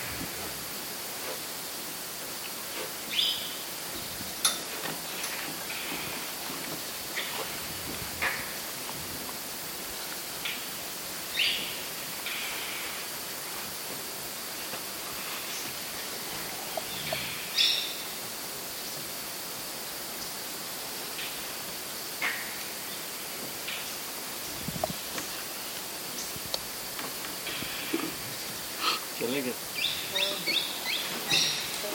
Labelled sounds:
Plum-headed Parakeet (Psittacula cyanocephala)
- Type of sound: call